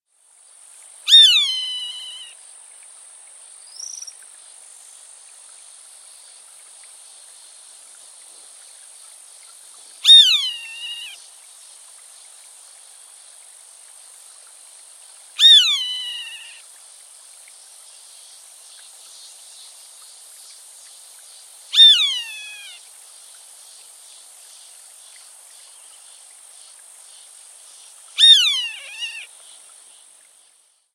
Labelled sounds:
Blackish Rail (Pardirallus nigricans)
- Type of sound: call
- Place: Eldorado, Mato Grosso do Sul state, Brazil
- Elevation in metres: 340
- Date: 2010-12-19 09:38